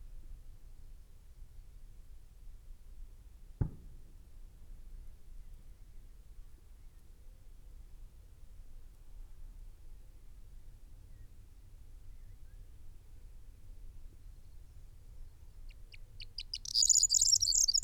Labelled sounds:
Corn Bunting (Emberiza calandra)
- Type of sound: song